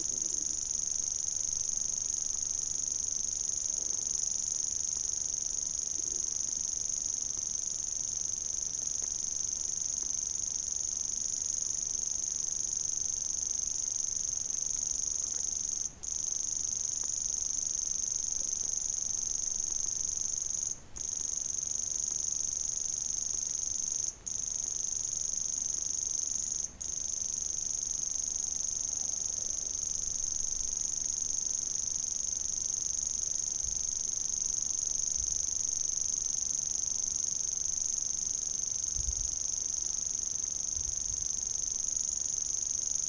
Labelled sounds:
Common Grasshopper Warbler (Locustella naevia)
- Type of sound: song